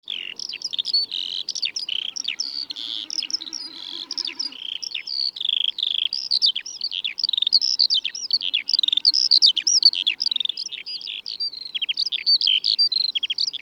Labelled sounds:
Eurasian Skylark (Alauda arvensis)
- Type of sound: song
- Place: Kråks skjutfält, Karlsborg, Västergötland, Sweden
- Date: 2011-04-16 09:59